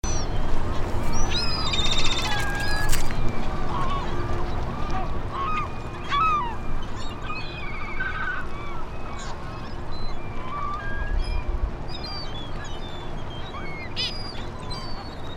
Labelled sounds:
Short-billed Gull (Larus brachyrhynchus)
- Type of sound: call
- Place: Sewage Lagoons, Duncan, Vancouver Island, BC, Canada
- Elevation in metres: 50
- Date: 2013-02-21 12:03
- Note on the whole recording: Glaucous-winged Gull sounds as well. Recorded on a Marantz PMD661 recorder using a Sennheiser ME66 microphone